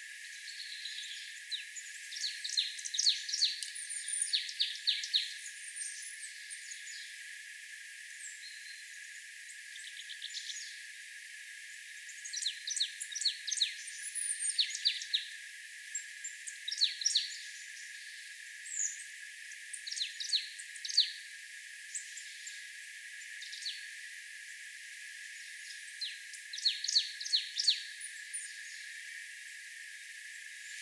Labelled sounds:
Marsh Tit (Poecile palustris)
- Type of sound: song